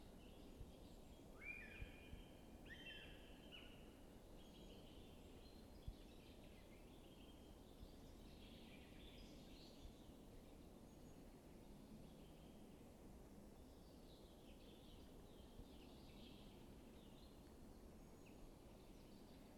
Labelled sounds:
Northern Goshawk (Accipiter gentilis)
- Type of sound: call
- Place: Munte, Torrekensstraat Belgium, Belgium
- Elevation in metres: 50
- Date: 2019-02-15 10:30